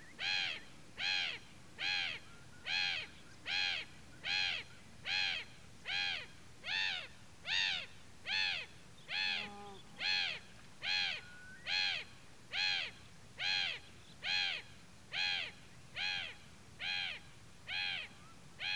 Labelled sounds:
Northern Raven (Corvus corax)
- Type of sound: call